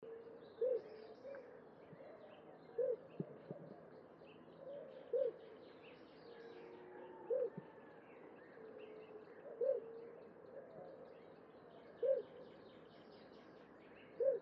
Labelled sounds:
Russet-crowned Motmot (Momotus mexicanus)
- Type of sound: call
- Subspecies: vanrossemi
- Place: Parque La Colorada, Álamos, Sonora, Mexico
- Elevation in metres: 400
- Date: 2018-07-27 05:35
- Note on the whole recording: regular calls, one excited duet; two pairs counter-singing